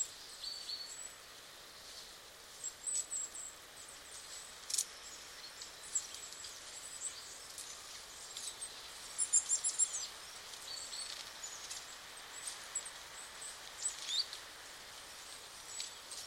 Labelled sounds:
Goldcrest (Regulus regulus)
- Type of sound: subsong